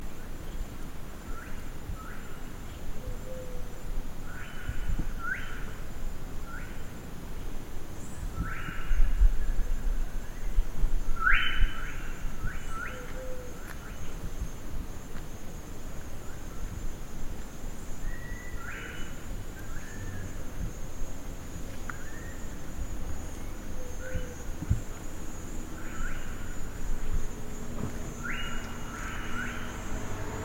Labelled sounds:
Pale-browed Tinamou (Crypturellus transfasciatus)
- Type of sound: call
- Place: Reserva Jorupe, near entrance, Macara, Loja, Ecuador
- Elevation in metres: 550
- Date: 2020-02-07 18:30